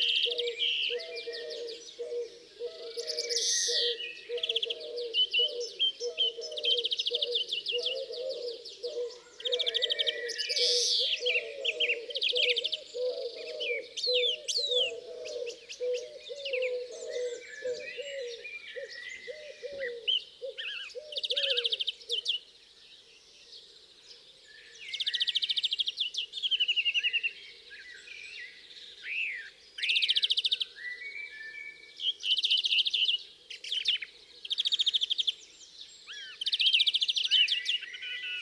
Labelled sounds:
European Greenfinch (Chloris chloris)